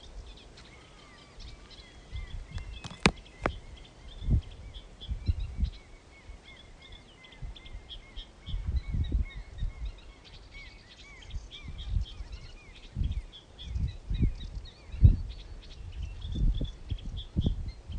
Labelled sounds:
Eurasian Reed Warbler (Acrocephalus scirpaceus)
- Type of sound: song